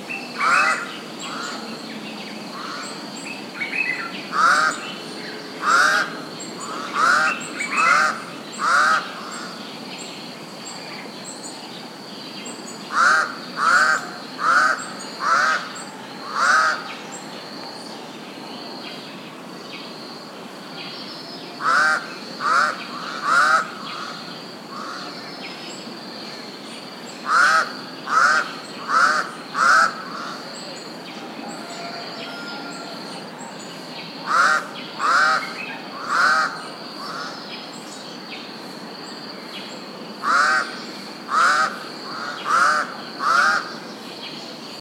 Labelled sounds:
Pied Crow (Corvus albus)
- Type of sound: call